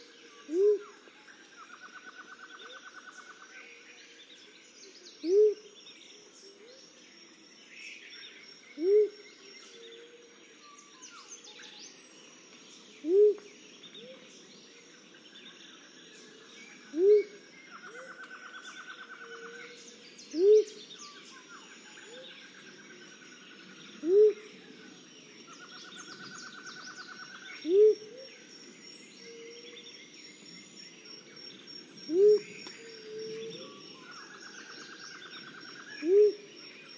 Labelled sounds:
Whooping Motmot (Momotus subrufescens)
- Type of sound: song
- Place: Mana Dulce, Tolima, Colombia
- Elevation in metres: 380
- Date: 2017-01-21 06:30